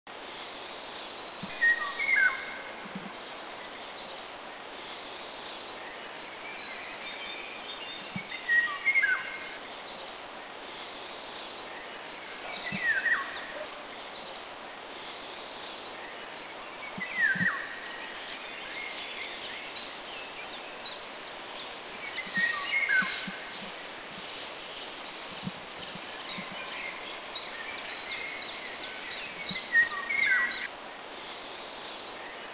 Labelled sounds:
Eurasian Golden Oriole (Oriolus oriolus)
- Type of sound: song
- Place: Viersel, Antwerp, Flanders, Belgium
- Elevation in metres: 10
- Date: 2010-05-15 08:00